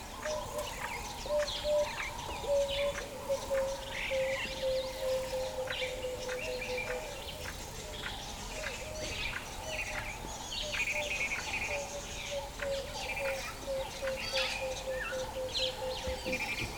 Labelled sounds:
Collared Palm Thrush (Cichladusa arquata)
- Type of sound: call
- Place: Mahove Tent Camp, Gonarezhou National Park, Zimbabwe
- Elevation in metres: 170
- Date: 2022-03-31 09:30
- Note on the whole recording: The bird was making clicking sounds while sitting within palm fronds with occasional musical sounds